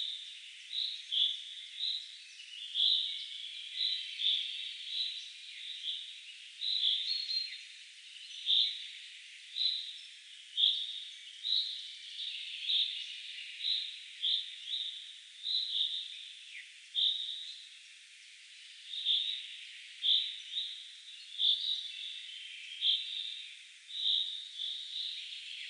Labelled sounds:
Common Chaffinch (Fringilla coelebs)